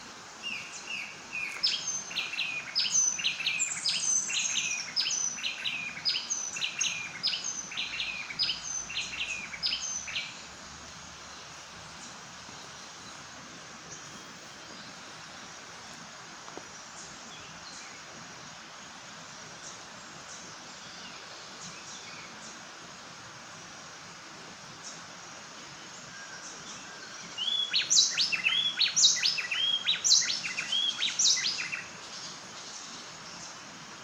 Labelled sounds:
Bay Wren (Cantorchilus nigricapillus)
- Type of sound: song
- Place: El Valle de Antón, Coclé Province, Panama
- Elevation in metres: 600
- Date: 2021-10-04 07:02
- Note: Creek noise in background